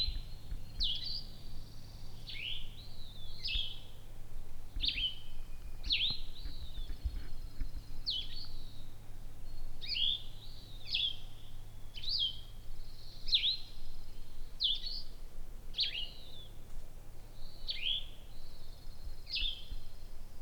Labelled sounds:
Cassin's Vireo (Vireo cassinii)
- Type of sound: song